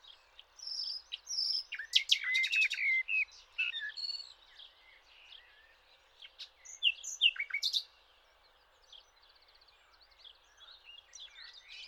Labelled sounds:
Common Nightingale (Luscinia megarhynchos)